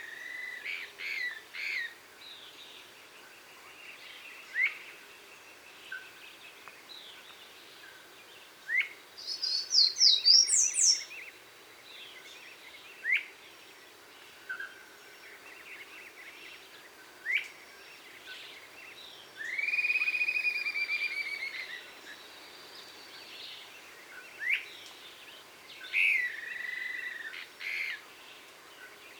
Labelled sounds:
Swainson's Flycatcher (Myiarchus swainsoni)